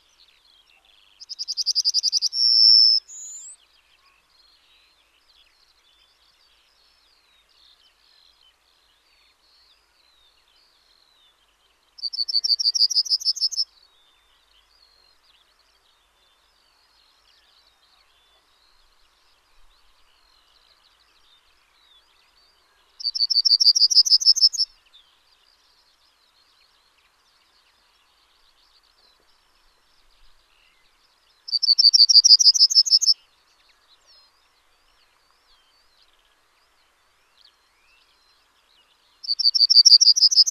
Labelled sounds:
Yellowhammer (Emberiza citrinella)
- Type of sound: song